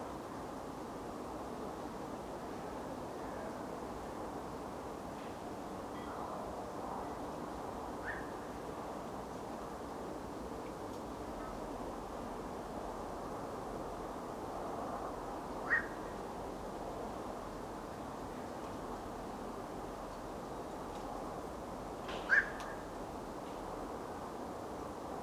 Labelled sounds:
Black-crowned Night Heron (Nycticorax nycticorax)
- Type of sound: flight call